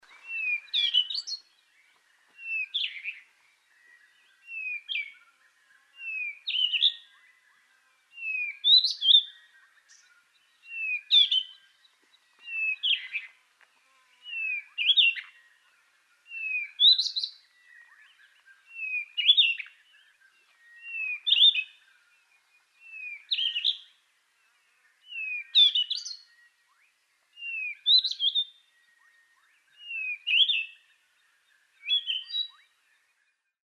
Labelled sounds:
Cape Robin-Chat (Cossypha caffra)
- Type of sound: song
- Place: Ladysmith area, Kwazulu-Natal, South Africa
- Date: 2014-10-27 08:00